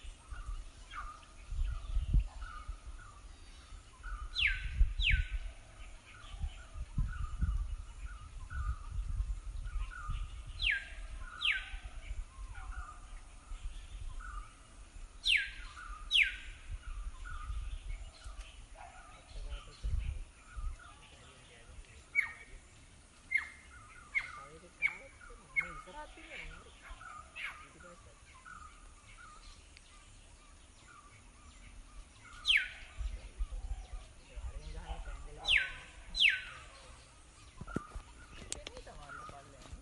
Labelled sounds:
Sri Lanka Hill Myna (Gracula ptilogenys)
- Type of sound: call